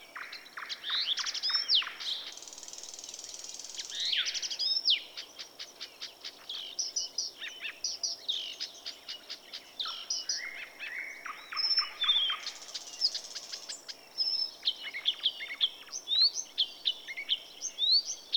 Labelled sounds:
Blyth's Reed Warbler (Acrocephalus dumetorum)
- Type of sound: imitation, song
- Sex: male
- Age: adult
- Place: Rätsepa, Põhja-Pärnumaa Rural Municipality, Pärnu maakond, Estonia
- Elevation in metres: 40
- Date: 2023-05-22 03:00
- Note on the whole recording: 3rd BRW! They were singing all in the similar place so I had to walk from one to another haha. Vippuu the Thrush nightingale sings on bg! This one is named Buardy He sang super close to Vippolo the BRW and Mudli the BRW. Area was fieldy a bit, with long grass and bunch of plants, had to wrestle between these to be able to put my recorder on things. To avoid lots of self made noise, I sometimes tape the recorder and barabol against brances and did some DIY barabol + selfie stick combo so it makes me able to use selfie stick to keep it still while it records. For example between branches what has the Y shaped parts, the selfie stick helps as an extra leg. My recordings are always around 1 hour or so long, to get MAXIMUM epic moments from their songs, as sometimes they make certain unique parts maybe 2x a time so it is always cool to get lots of different mimicries and epic tempos recorded! Cleaned audio from self made noise and sometimes shortened pauses. Used Tascam DR-05x to record this with barabol what has Videomic Me mic attached to my Tascam